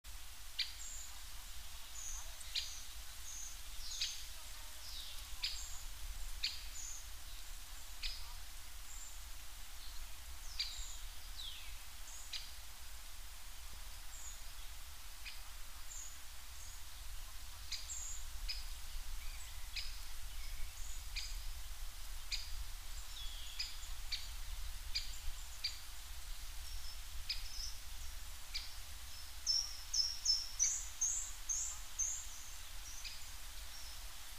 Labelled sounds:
Great Spotted Woodpecker (Dendrocopos major)
- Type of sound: call
- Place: arroyo algarbe, hinojos, huelva, andalucía, Spain
- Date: 2016-09-20